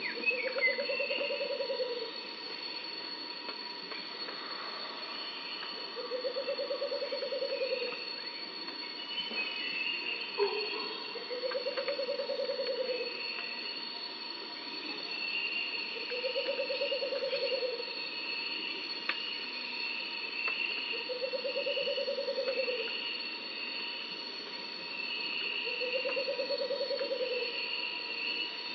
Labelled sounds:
Negros Bleeding-heart (Gallicolumba keayi)
- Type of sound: song
- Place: Libertad (near Buruanga), Aklan, Western Visayas, Philippines
- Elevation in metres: 360
- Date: 2017-05-28 06:30